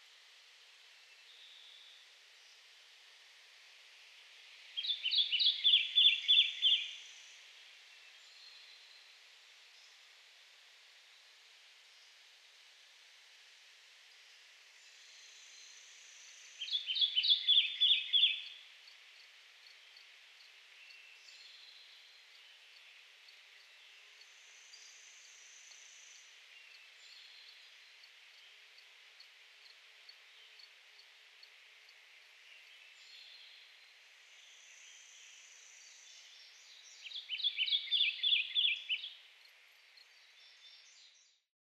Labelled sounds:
Kentucky Warbler (Geothlypis formosa)
- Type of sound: song